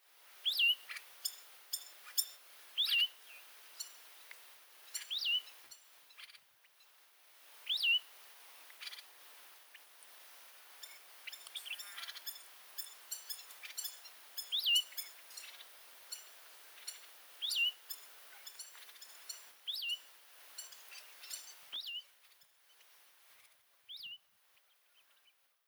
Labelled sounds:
Yellow-throated Longclaw (Macronyx croceus)
- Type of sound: song
- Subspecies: croceus
- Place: Lac Rose (Bonaba), Dakar, Senegal
- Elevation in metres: 0
- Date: 2019-06-29 09:30
- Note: Singing from top of tree on edge of lake